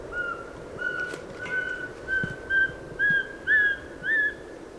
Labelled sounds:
Eurasian Pygmy Owl (Glaucidium passerinum)
- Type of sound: call, exitement call
- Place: Straumsbukta SNI, Norway
- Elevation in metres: 25
- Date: 2012-09-15 21:00